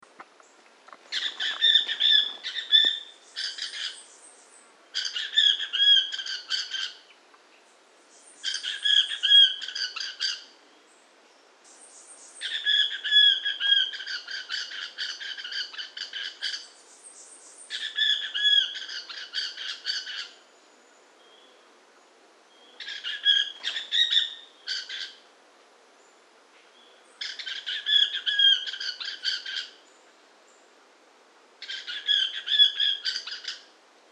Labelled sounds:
Blue-fronted Parrotlet (Touit dilectissimus)
- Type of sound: call
- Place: Altos del Torreon, Altos de Cerro Azul, Eastern Panama, Panama
- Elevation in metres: 800
- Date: 2021-03-17 13:00